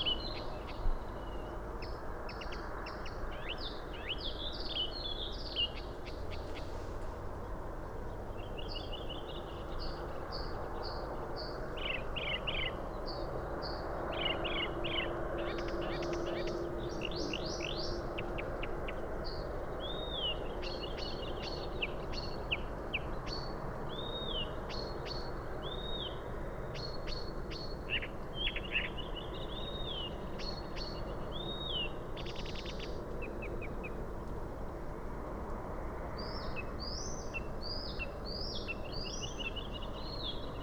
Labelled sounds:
Blyth's Reed Warbler (Acrocephalus dumetorum)
- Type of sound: song